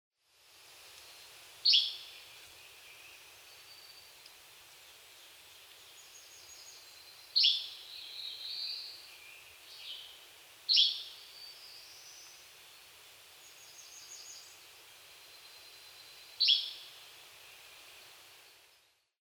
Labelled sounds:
Yellow-bellied Flycatcher (Empidonax flaviventris)
- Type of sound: song
- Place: Appalachian Trail - Saddleback Mountain, Franklin Co, Maine, United States
- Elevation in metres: 800
- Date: 2012-05-26 07:56